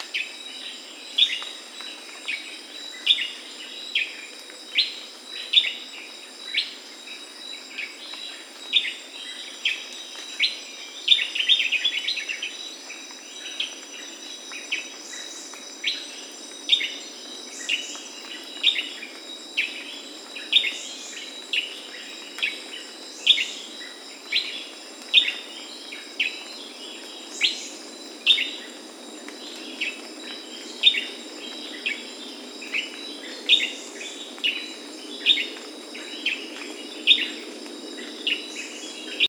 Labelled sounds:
Cream-vented Bulbul (Pycnonotus simplex)